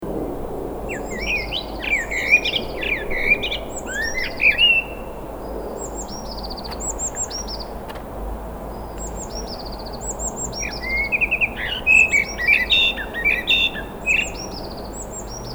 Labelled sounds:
Common Blackbird (Turdus merula)
- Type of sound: song
- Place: Cromvliet, Rijswijk, ZH, Netherlands
- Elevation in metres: 0
- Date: 2010-05-09 20:30